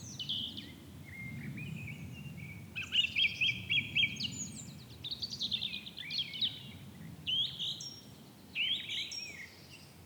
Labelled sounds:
Song Thrush (Turdus philomelos)
- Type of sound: song